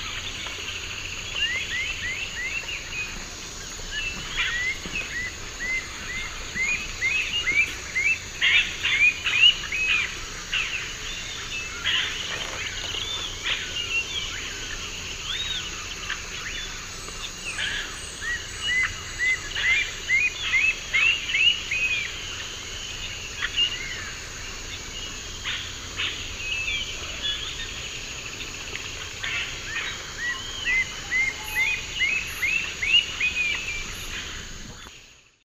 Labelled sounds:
Citron-bellied Attila (Attila citriniventris)